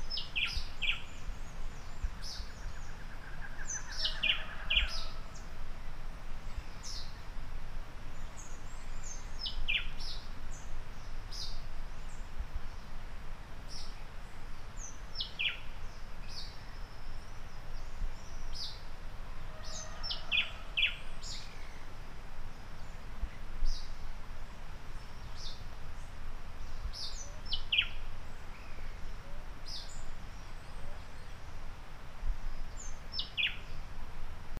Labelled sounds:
Buff-breasted Wren (Cantorchilus leucotis)
- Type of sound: call